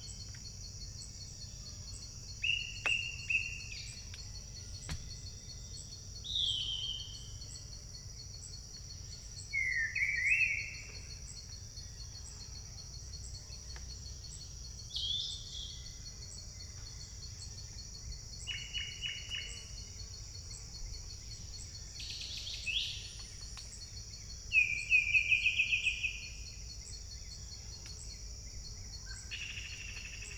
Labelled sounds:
Lawrence's Thrush (Turdus lawrencii)
- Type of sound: song